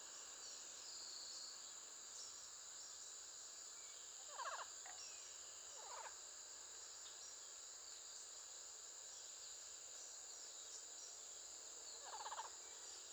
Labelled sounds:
Yellow-headed Amazon (Amazona oratrix)
- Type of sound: call